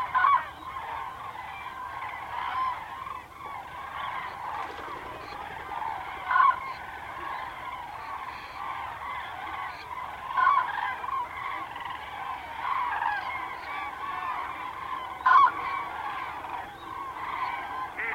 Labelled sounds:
Common Crane (Grus grus)
- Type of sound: call